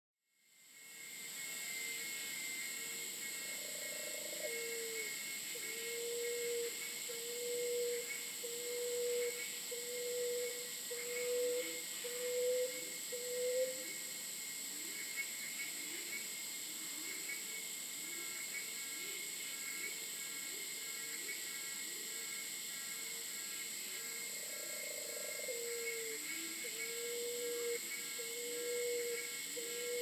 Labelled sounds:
Pacific Emerald Dove (Chalcophaps longirostris)
- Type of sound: song
- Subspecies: rogersi
- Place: Wooroonooran, Tablelands Regional, Queensland, Australia
- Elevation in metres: 700
- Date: 2020-01-18 08:00